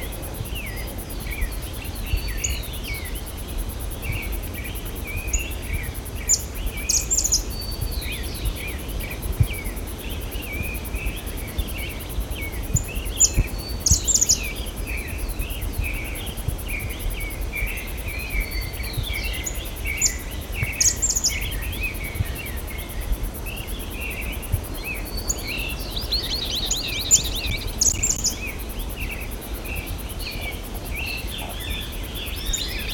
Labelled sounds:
Cattle Tyrant (Machetornis rixosa)
- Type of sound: dawn song